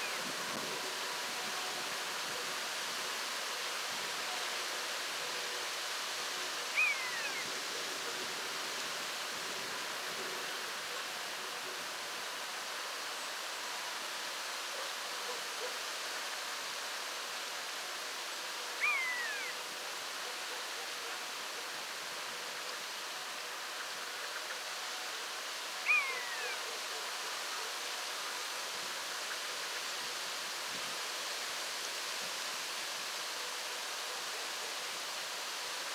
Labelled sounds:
Common Buzzard (Buteo buteo)
- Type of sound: call